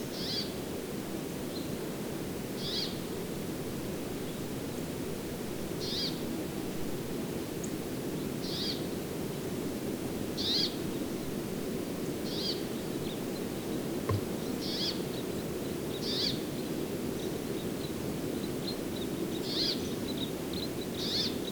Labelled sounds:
Brambling (Fringilla montifringilla)
- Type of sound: call
- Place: Baikal Ringing Station, Tankhoy, Irkutsk, Russian Federation
- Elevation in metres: 440
- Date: 2018-05-15 08:02